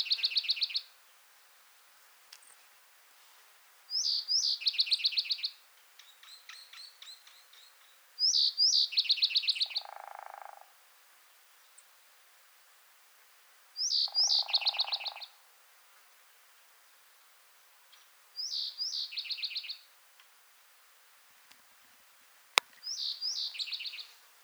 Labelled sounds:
Yellow-eyed Junco (Junco phaeonotus)
- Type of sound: song